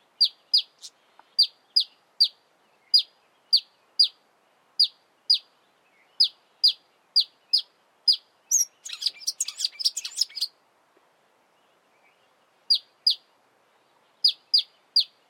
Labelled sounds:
Malachite Sunbird (Nectarinia famosa)